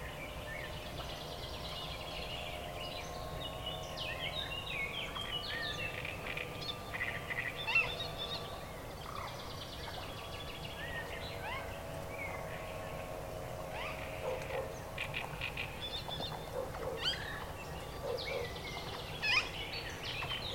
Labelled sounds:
Western Marsh Harrier (Circus aeruginosus)
- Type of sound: call